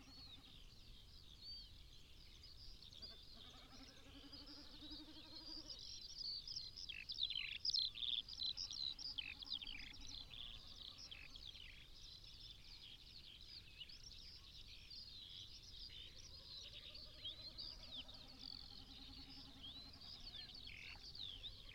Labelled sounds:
Common Snipe (Gallinago gallinago)